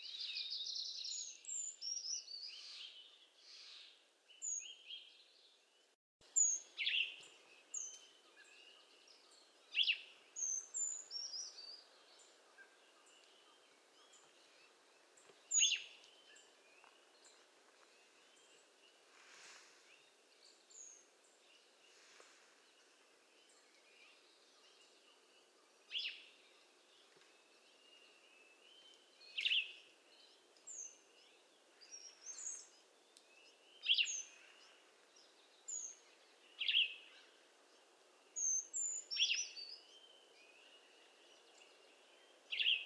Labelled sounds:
Brown Creeper (Certhia americana)